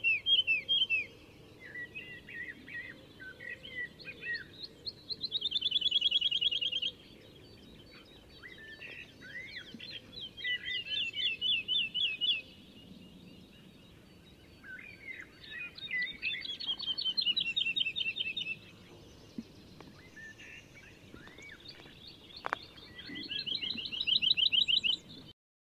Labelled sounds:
Woodlark (Lullula arborea)
- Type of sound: song